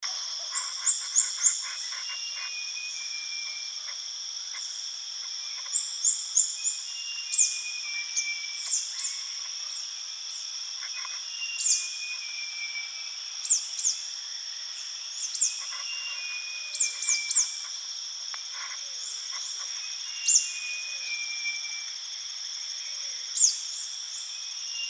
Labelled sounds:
Red-capped Flowerpecker (Dicaeum geelvinkianum)
- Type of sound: call, song
- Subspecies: diversum
- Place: Keki Lodge area, Madang Province, Papua New Guinea
- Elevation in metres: 850
- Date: 2015-08-01 08:46